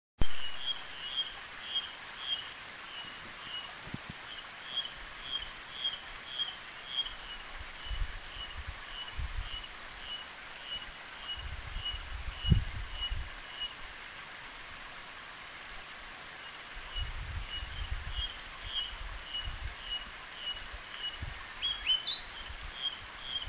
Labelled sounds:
Sichuan Bush Warbler (Locustella chengi)
- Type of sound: song
- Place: Yaan Shi, Sichuan Sheng, China
- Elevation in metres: 1400
- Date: 2008-04-25 08:30
- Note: Bird not seen. At that time it was thought to be a song of Russet Bush-warbler